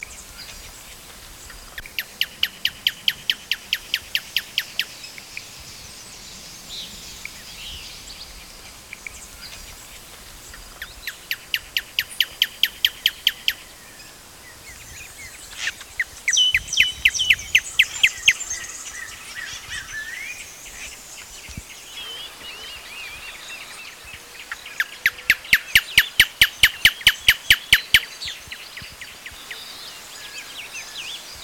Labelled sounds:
Elegant Crescentchest (Melanopareia elegans)
- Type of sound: song
- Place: Macara - Sozoranga, Loja, Ecuador
- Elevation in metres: 600
- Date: 1993-12-22
- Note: ID certainty 100%. (Archiv. tape 23 side B track 15 seq. A)